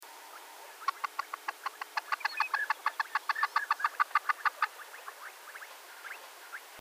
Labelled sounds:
Andean Goose (Chloephaga melanoptera)
- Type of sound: call
- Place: Ondores, Junin, Peru
- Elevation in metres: 4100
- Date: 2009-11-19 08:00
- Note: calls from a distant flying bird